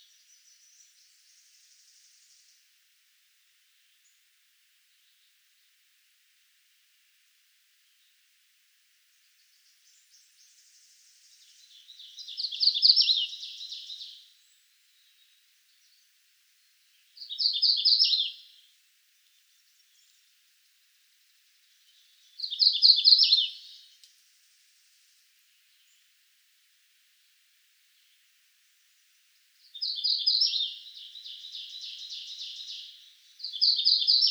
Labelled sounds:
Magnolia Warbler (Setophaga magnolia)
- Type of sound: song